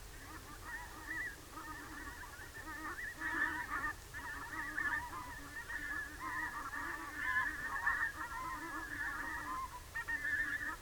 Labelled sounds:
Pink-footed Goose (Anser brachyrhynchus)
- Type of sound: nocturnal flight call